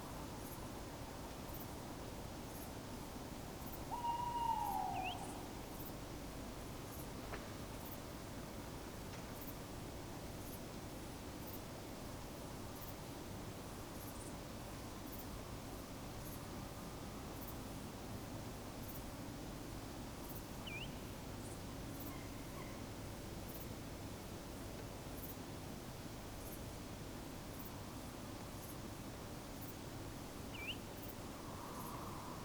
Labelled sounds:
Spotted Redshank (Tringa erythropus)
- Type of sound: nocturnal flight call